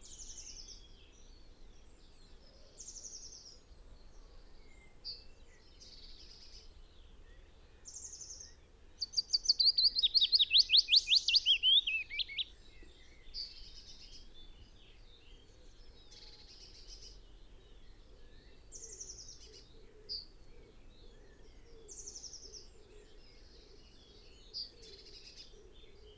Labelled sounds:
Willow Warbler (Phylloscopus trochilus)
- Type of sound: song